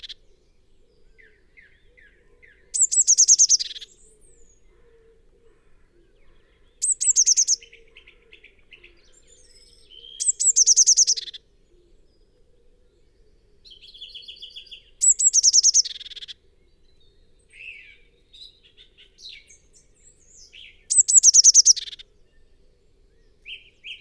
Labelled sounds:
Eurasian Blue Tit (Cyanistes caeruleus)
- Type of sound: song
- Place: Ryedale District (near Helperthorpe), North Yorkshire, England, United Kingdom
- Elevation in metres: 80
- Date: 2016-04-08 05:10